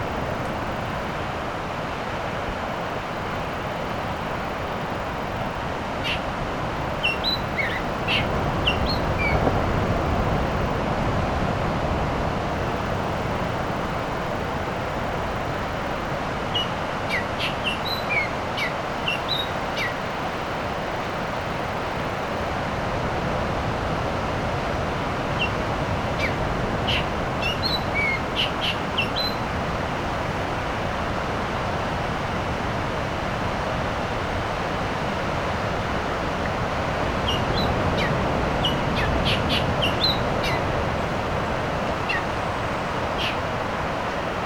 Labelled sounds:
Cook Reed Warbler (Acrocephalus kerearako)
- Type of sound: song